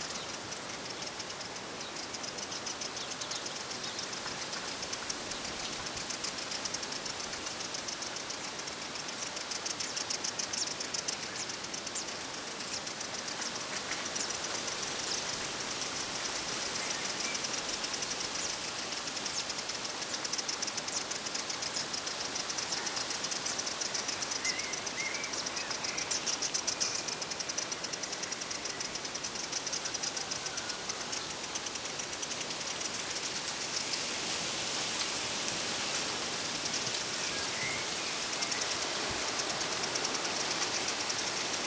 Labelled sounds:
Sardinian Warbler (Curruca melanocephala)
- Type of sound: alarm call